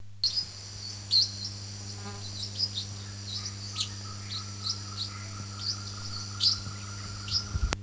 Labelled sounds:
Dusky-billed Parrotlet (Forpus modestus)
- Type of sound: call
- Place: Cocha Cashu Biological Station, Manu National Park, Peru
- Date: 2001-09-22
- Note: calls. Habitat: Evergreen lowland forest, Flood plain forest. Ref: CC10B319